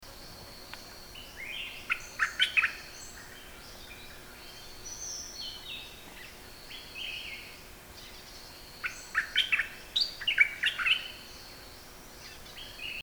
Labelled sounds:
Stripe-throated Bulbul (Pycnonotus finlaysoni)
- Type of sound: song
- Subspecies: eous
- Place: Prey Srorng Community Forest, Oddar Meanchey Province, Cambodia
- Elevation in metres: 60
- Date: 2010-11-17 08:30